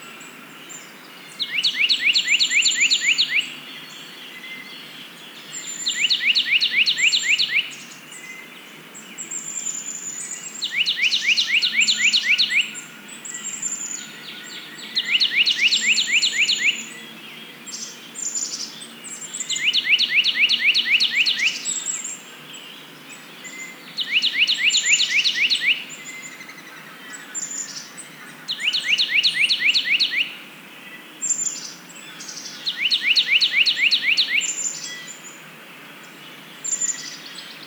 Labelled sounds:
Carolina Wren (Thryothorus ludovicianus)
- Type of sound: song